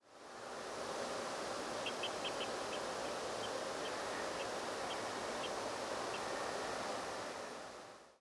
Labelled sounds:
Water Rail (Rallus aquaticus)
- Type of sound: nocturnal flight call
- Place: Tarnos, Landes, Nouvelle-Aquitaine, France
- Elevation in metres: 40
- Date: 2021-04-23 01:53